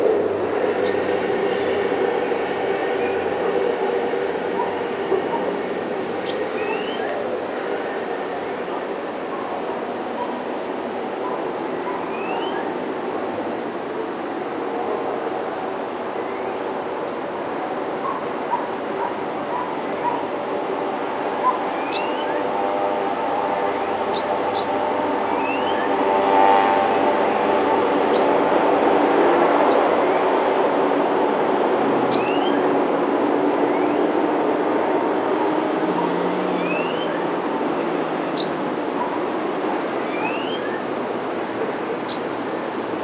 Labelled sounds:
Chestnut-capped Warbler (Basileuterus delattrii)
- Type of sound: call
- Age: adult
- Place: Tambor, Alajuela, Alajuela Province, Costa Rica
- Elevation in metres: 850
- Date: 2024-02-16 16:30